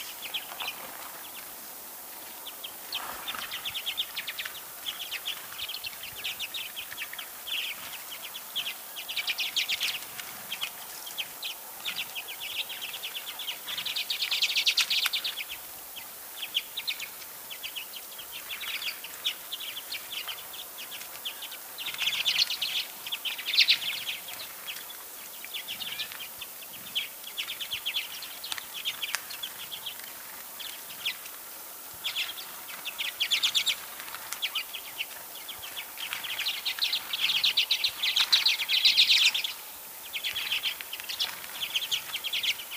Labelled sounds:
Common Redpoll (Acanthis flammea)